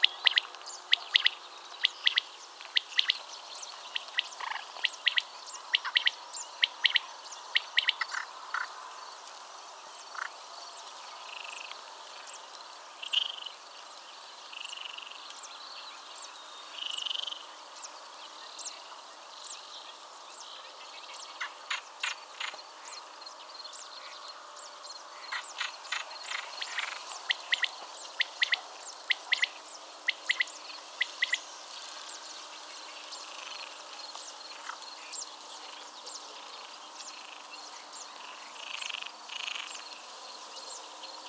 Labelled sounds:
Common Quail (Coturnix coturnix)
- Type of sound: song